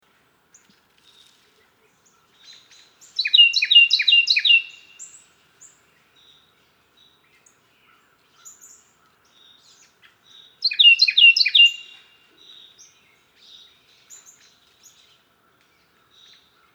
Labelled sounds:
Carolina Wren (Thryothorus ludovicianus)
- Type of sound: song
- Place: Brookline, Hillsborough County, New Hampshire, United States
- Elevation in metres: 70
- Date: 2020-10-19 14:30